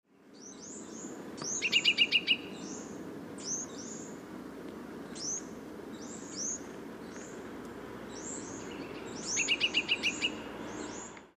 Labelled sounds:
Common Chaffinch (Fringilla coelebs)
- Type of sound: call
- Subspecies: maderensis
- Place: Poiso, Madeira, Portugal
- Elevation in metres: 1300
- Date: 2011-09-03 09:46
- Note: typical call of the madeiran subspecies